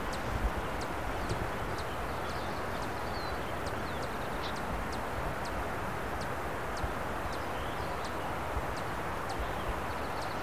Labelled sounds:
Broad-tailed Hummingbird (Selasphorus platycercus)
- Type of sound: call
- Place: Conejos River, Antonito, Conejos County, Colorado, United States
- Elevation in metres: 2600
- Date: 2016-06-12 08:11
- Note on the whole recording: Two different birds interacting at eye level in marsy area along river. Interacting in courting behavior including display flights by male